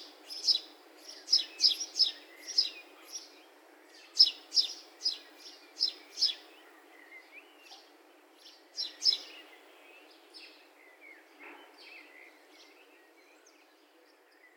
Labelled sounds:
House Sparrow (Passer domesticus)